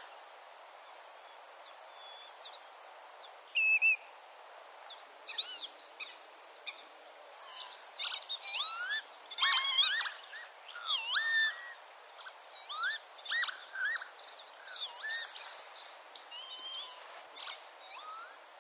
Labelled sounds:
Northern Lapwing (Vanellus vanellus)